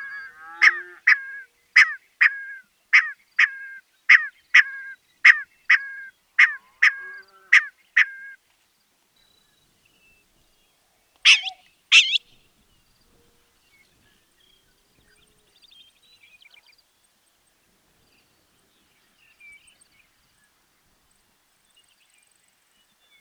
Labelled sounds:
Scaled Quail (Callipepla squamata)